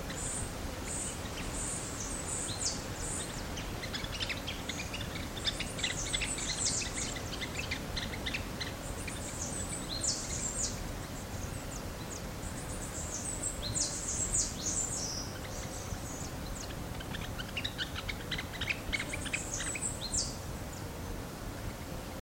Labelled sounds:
Yellow Tyrannulet (Capsiempis flaveola)
- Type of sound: song